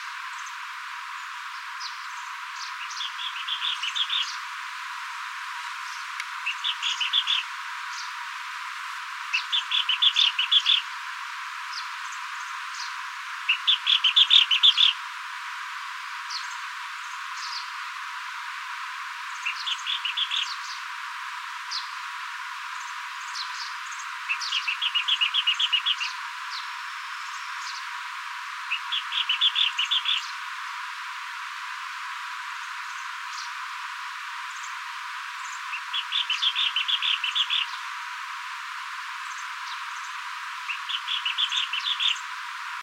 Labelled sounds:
Brown-breasted Bulbul (Pycnonotus xanthorrhous)
- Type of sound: song
- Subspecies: andersoni
- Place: Hangzhou Shi, Zhejiang Sheng, China
- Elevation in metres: 650
- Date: 2011-03-04 09:00